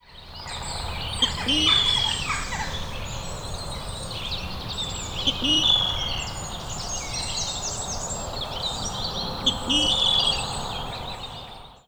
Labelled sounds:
Water Rail (Rallus aquaticus)
- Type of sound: subsong
- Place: Embalse de Selga de Ordás, León, Castilla y León, Spain
- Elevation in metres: 950
- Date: 2023-03-12 08:00